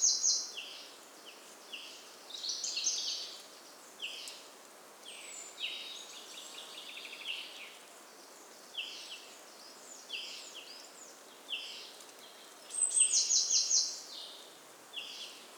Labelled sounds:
Eurasian Blue Tit (Cyanistes caeruleus)
- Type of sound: song